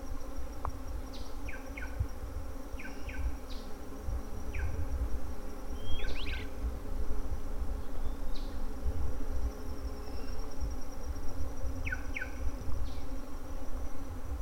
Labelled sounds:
Long-tailed Tyrant (Colonia colonus)
- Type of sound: song